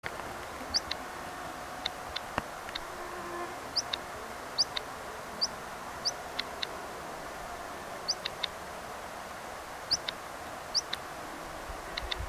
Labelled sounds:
Bluethroat (Luscinia svecica)
- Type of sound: alarm call
- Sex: female
- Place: Momskiy Natsional'nyy Ulus, Sakha Republic, Russian Federation
- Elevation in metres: 1200
- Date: 2021-07-04 16:30